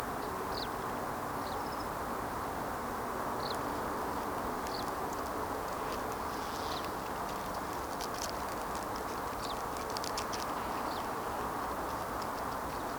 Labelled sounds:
Tawny Pipit (Anthus campestris)
- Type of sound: flight call
- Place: Davron, Yvelines, Île-de-France, France
- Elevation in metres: 110
- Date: 2021-09-03 08:00
- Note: Bird in migration